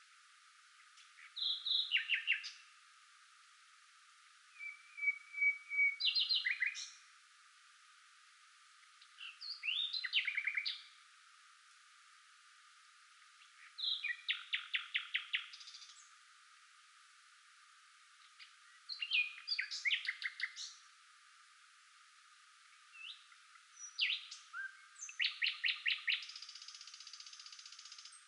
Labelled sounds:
Common Nightingale (Luscinia megarhynchos)
- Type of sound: song